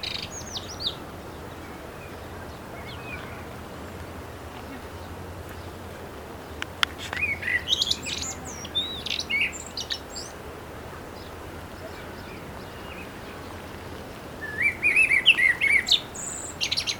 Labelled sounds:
Common Blackbird (Turdus merula)
- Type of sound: song